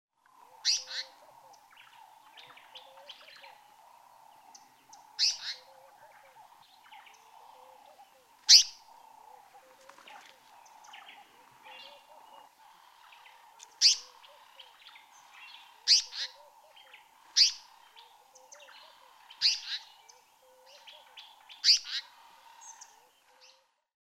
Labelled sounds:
African Paradise Flycatcher (Terpsiphone viridis)
- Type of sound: call
- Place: Omaruru area west, Namibia
- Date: 2016-11-11 7:00